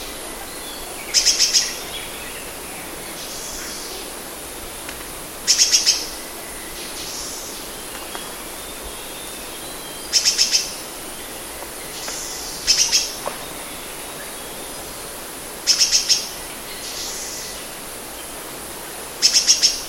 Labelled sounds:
Grey-breasted Spiderhunter (Arachnothera modesta)
- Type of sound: call
- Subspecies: concolor
- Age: adult
- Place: Mount Kerinci, West Sumatra, Sumatra, Indonesia
- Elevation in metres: 2100
- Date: 2016-04-14 11:00